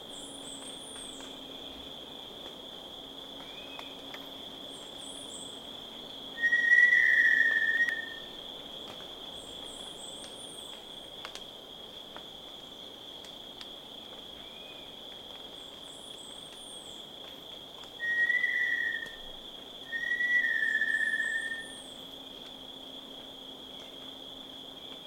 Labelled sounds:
Little Tinamou (Crypturellus soui)
- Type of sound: song